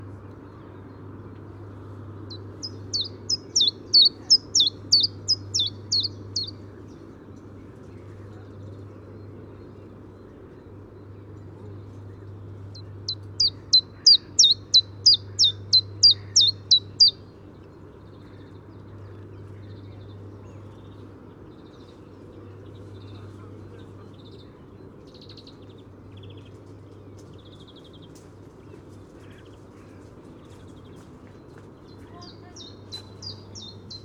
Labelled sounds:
Common Chiffchaff (Phylloscopus collybita)
- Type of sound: song
- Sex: male
- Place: Fareham District (near Warsash), Hampshire, England, United Kingdom
- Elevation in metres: 0
- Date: 2014-03-31 07:55
- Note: Chiffchaff song ... high pass filter used ... parabolic ... background noise